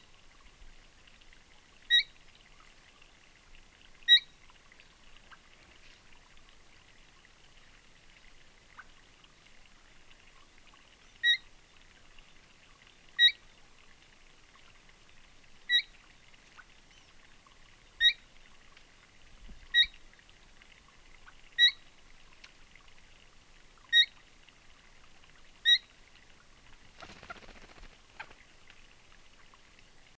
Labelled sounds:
Mouse-colored Tapaculo (Scytalopus speluncae)
- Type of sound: call